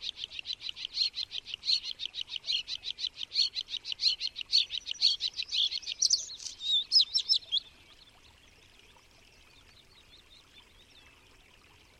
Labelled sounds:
Bluethroat (Luscinia svecica)
- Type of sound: song